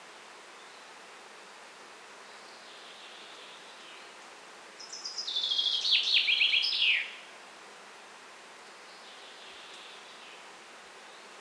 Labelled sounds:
Common Chaffinch (Fringilla coelebs)
- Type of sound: song